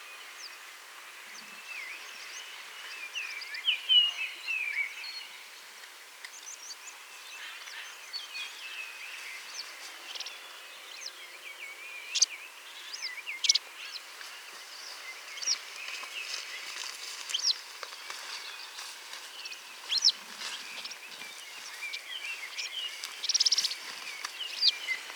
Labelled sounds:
Western Yellow Wagtail (Motacilla flava)
- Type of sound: call, flight call
- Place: Rogliano, Haute-Corse, Corse, France
- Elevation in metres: 0
- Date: 2019-04-12 07:00